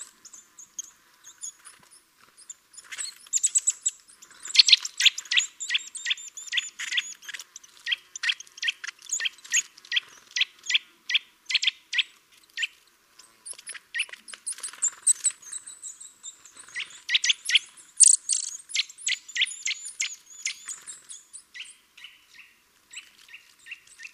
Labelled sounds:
Eurasian Nuthatch (Sitta europaea)
- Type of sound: call